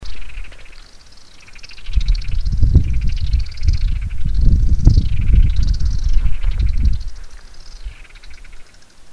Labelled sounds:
Apolinar's Wren (Cistothorus apolinari)
- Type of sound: song
- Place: Páramo de Siscunsí, Sogamoso, Boyacá, Colombia
- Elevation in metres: 3800
- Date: 2017-01-05 09:21